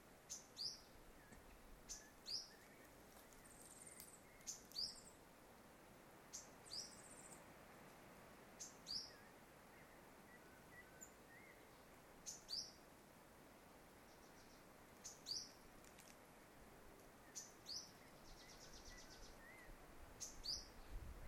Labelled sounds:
White-winged Tanager (Piranga leucoptera)
- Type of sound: call
- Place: Alta Cima, El Cielo, Tamaulipas, Mexico
- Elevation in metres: 1165
- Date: 2010-05-02 11:08